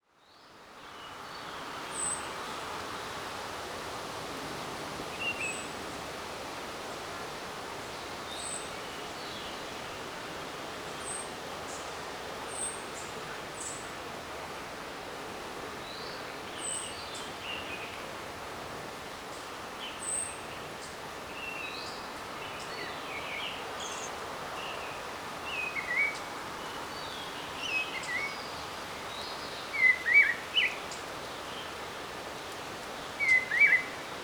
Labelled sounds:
Black-breasted Thrush (Turdus dissimilis)
- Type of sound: call, song
- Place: Kunming Botanical Garden, Kunming, Yunnan, China
- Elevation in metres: 1900
- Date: 2023-07-12 10:10